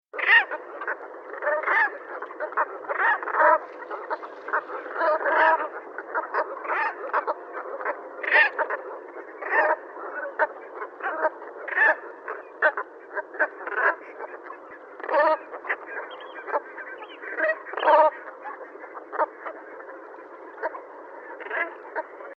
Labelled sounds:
Brant Goose (Branta bernicla)
- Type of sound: call
- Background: (Achtergrond: Brandgans)
- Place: Lauwersoog, Groningen, Netherlands
- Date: 2008-02-09 09:40
- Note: About 50 birds on the ground